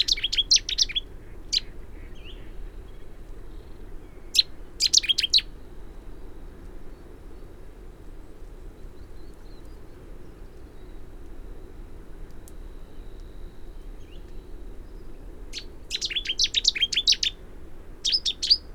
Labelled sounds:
Cetti's Warbler (Cettia cetti)
- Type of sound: song